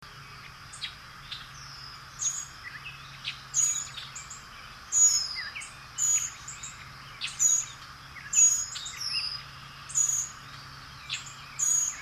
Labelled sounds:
Northern Mockingbird (Mimus polyglottos)
- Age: juvenile
- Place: Lower Moreland (near Huntingdon Valley), Montgomery, Pennsylvania, United States
- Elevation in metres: 40
- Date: 2012-06-13 07:40